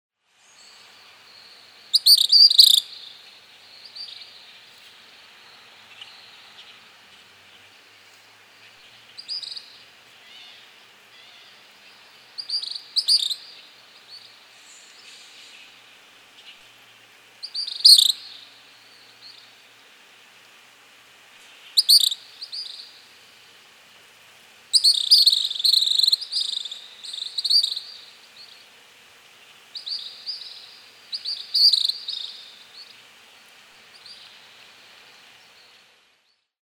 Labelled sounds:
Grey Kingbird (Tyrannus dominicensis)
- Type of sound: call
- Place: Tavernier Towne II Shopping Center, Monroe County, Florida, United States
- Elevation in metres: 0
- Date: 2014-07-06 06:39
- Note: called from wire, trilled at 0:23 in reaction to another Gray Kingbird flying over in grocery store parking lot